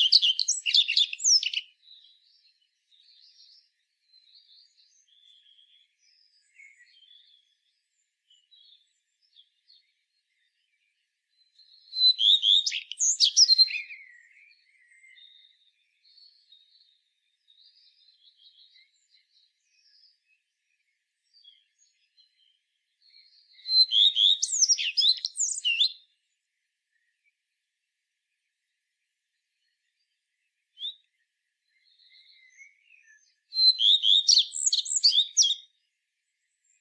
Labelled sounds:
Common Redstart (Phoenicurus phoenicurus)
- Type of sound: song